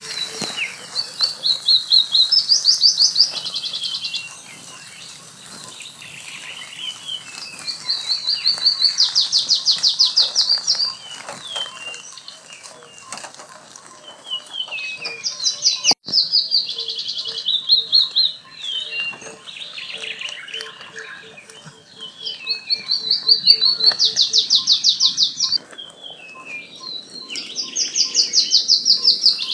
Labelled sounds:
Plain-backed Sunbird (Anthreptes reichenowi)
- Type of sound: song
- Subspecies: reichenowi
- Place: Matutuíne District, Maputo, Mozambique
- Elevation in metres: 30
- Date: 2014-11-01 07:20